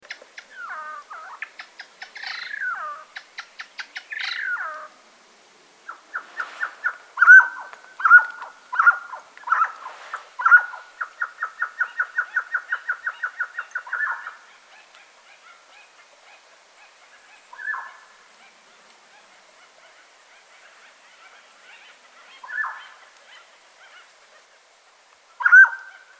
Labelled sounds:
Mountain Quail (Oreortyx pictus)
- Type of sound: song
- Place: Chilao Visitor Center, San Gabriel Mountains, Los Angeles County, CA, United States
- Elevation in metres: 1600
- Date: 2015-05-08 08:00